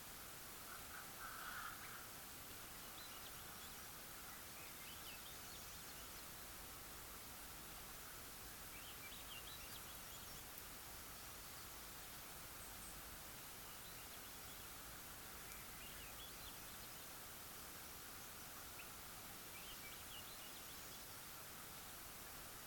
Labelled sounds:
Swainson's Thrush (Catharus ustulatus)